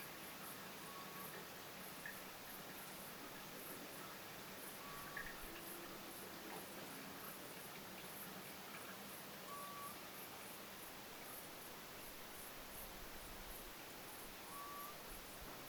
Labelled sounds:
Little Owl (Athene noctua)
- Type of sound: call